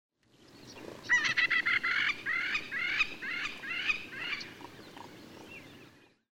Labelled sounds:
Crowned Lapwing (Vanellus coronatus)